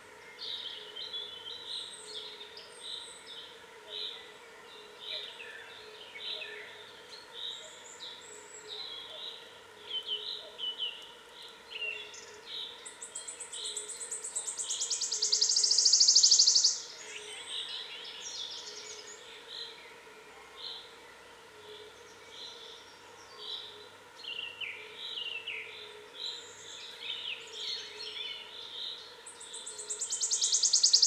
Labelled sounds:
Wood Warbler (Phylloscopus sibilatrix)
- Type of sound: song